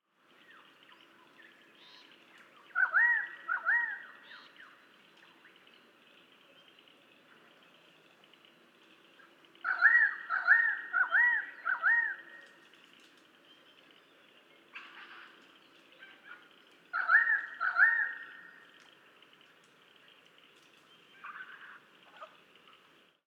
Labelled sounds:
Pied Currawong (Strepera graculina)
- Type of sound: song
- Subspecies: graculina
- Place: Bulli Tops, New South Wales, Australia
- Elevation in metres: 380
- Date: 2019-08-05 08:00